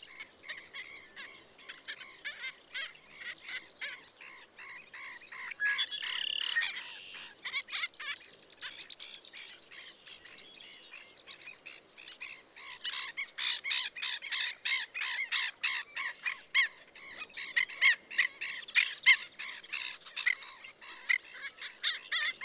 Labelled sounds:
Black-necked Stilt (Himantopus mexicanus)
- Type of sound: alarm call, call, flight call
- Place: Belzoni, Humphreys County, Mississippi, United States
- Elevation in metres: 30
- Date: 2016-05-11 13:00
- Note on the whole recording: birds seen in converted catfish ponds. many individuals seen flying around and making various vocalizations. eventually some where seen doing broken wing displays in defense of a presumed nest site